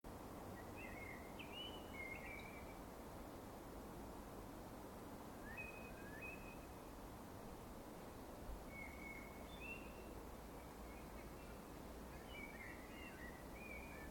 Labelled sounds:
Common Blackbird (Turdus merula)
- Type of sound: song
- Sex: male
- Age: adult
- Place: Jyväskylä, Central Finland, Finland
- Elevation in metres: 50
- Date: 2021-03-26 18:40